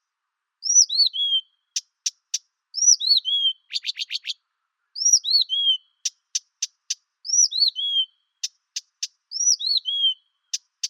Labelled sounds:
Blyth's Reed Warbler (Acrocephalus dumetorum)
- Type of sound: song